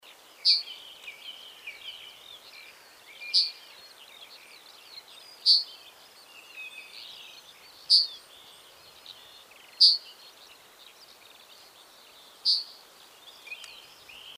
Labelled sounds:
Yellowhammer (Emberiza citrinella)
- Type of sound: call
- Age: adult
- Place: Fallow land along "Niederneuendorfer Kanal", Germany
- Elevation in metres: 30
- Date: 2021-03-30 12:14